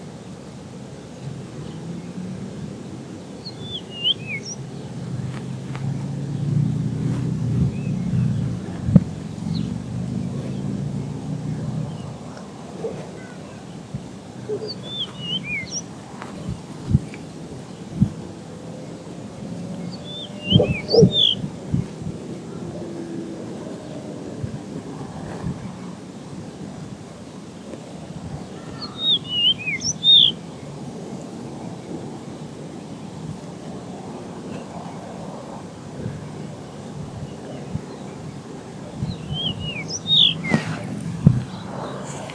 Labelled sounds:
Cape Rock Thrush (Monticola rupestris)
- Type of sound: song
- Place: Johannesburg (near Randburg), City of Johannesburg Metropolitan Municipality, Gauteng, South Africa
- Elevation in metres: 1800
- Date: 2014-09-07 08:40